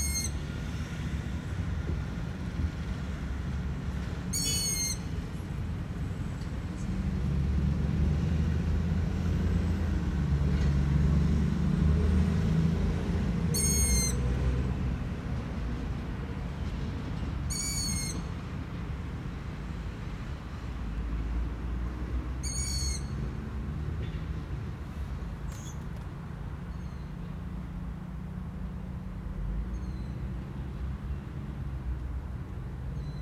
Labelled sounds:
Long-eared Owl (Asio otus)
- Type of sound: begging call